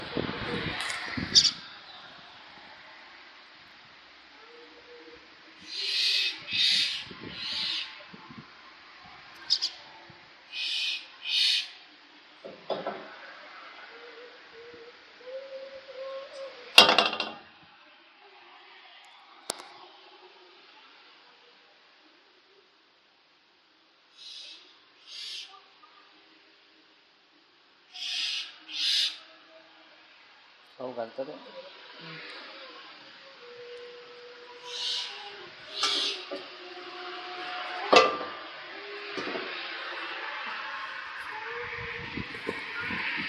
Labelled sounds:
Common Myna (Acridotheres tristis)
- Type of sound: alarm call
- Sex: female, male
- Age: juvenile
- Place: BHUSAWAL THERMAL POWER STATION, DEEPNAGAR, India
- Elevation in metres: 220
- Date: 2017-07-12